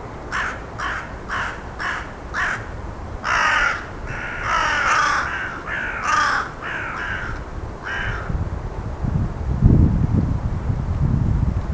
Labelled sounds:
Hooded Crow (Corvus cornix)